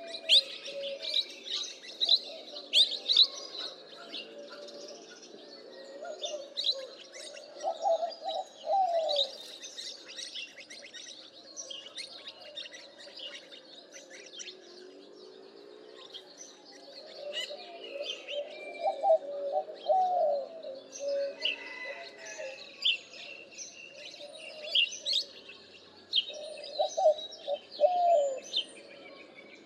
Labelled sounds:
White-winged Dove (Zenaida asiatica)